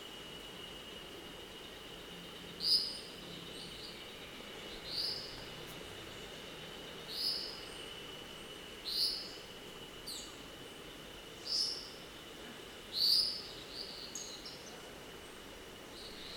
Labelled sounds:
Yellow-olive Flatbill (Tolmomyias sulphurescens)